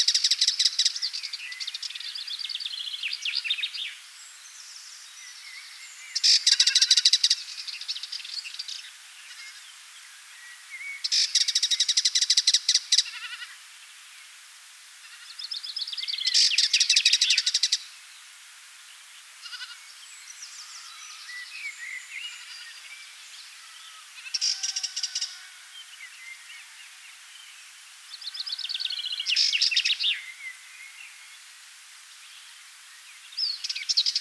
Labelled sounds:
Sardinian Warbler (Curruca melanocephala)
- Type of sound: song